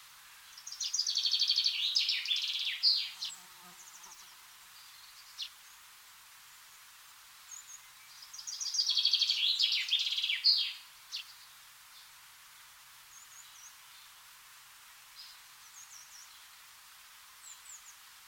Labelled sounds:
Common Chaffinch (Fringilla coelebs)
- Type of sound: song